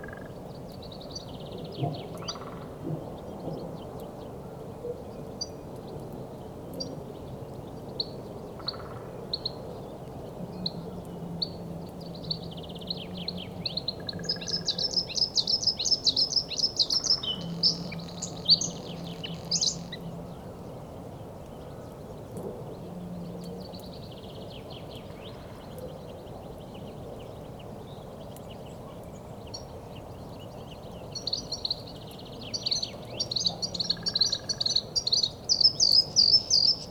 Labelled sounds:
Bluethroat (Luscinia svecica)
- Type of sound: song